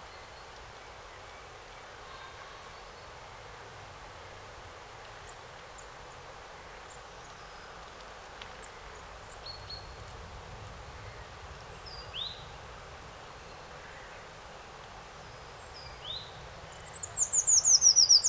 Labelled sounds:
Eurasian Treecreeper (Certhia familiaris)
- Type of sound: song